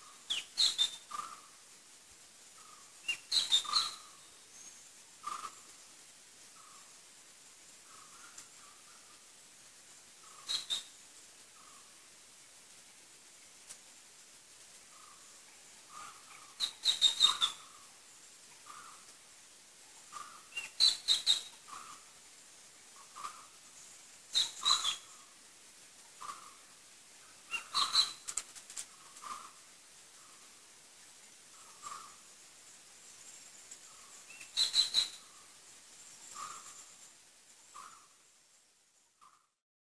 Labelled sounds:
Square-tailed Bulbul (Hypsipetes ganeesa)
- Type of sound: call